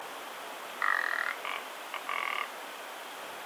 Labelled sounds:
Rock Ptarmigan (Lagopus muta)
- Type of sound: song
- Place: Jerta, Dividal, Troms, Norway
- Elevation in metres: 650
- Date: 2011-06-25 08:30
- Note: H4n, above treelevel at ca. 750 meter elevation